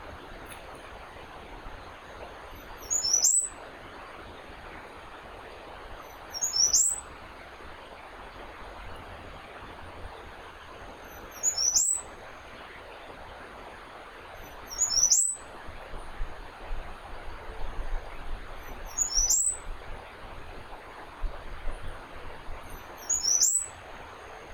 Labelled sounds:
Canebrake Wren (Cantorchilus zeledoni)
- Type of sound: song
- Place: Rincon De La Vieja NP, Costa Rica
- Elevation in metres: 700
- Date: 2022-04-19 10:00